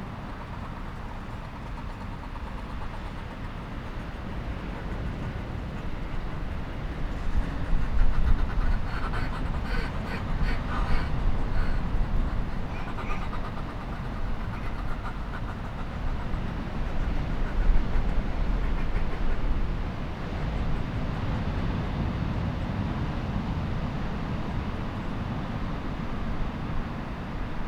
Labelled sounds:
Northern Fulmar (Fulmarus glacialis)
- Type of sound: call